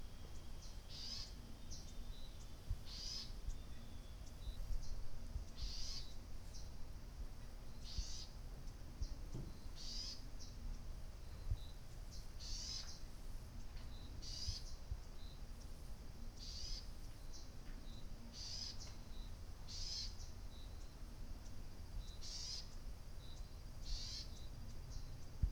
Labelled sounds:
House Wren (Troglodytes aedon)
- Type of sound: alarm call, call
- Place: Colón, Departamento Colón, Entre Ríos, Argentina
- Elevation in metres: 10
- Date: 2020-03-23 16:30